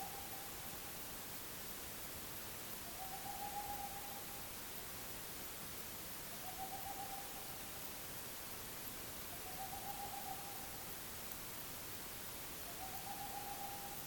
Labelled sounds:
Boreal Owl (Aegolius funereus)